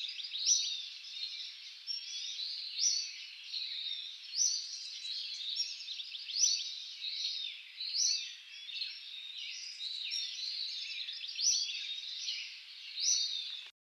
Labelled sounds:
Cordilleran Flycatcher (Empidonax occidentalis)
- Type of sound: dawn song